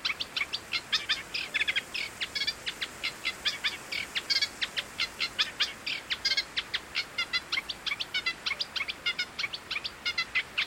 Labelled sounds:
Eurasian Reed Warbler (Acrocephalus scirpaceus)
- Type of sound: song